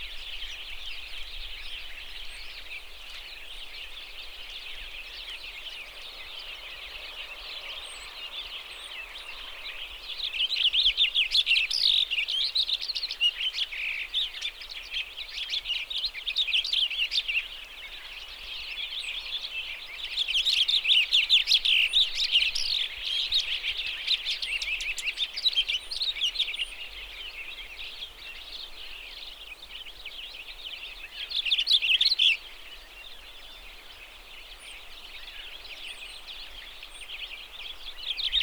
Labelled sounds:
Cassin's Finch (Haemorhous cassinii)